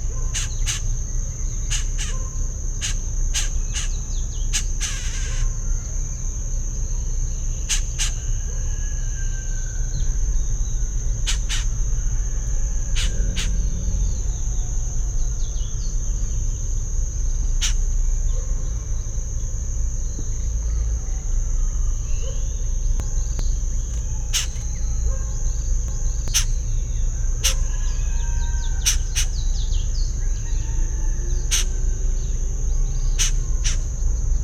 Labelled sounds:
Black Catbird (Melanoptila glabrirostris)
- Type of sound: call
- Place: Chiquilá, Lázaro Cárdenas Municipality, Quintana Roo, Mexico
- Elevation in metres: 0
- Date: 2018-08-04 07:00